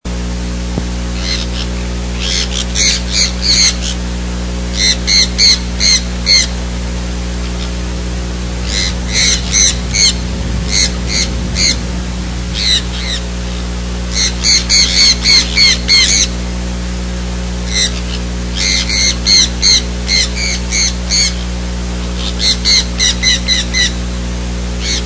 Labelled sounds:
Sulphur-breasted Parakeet (Aratinga maculata)
- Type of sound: call
- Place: Monte Alegre, state of Pará, Brazil
- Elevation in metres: 200
- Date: 2006-09-26 11:30
- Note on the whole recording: species recently described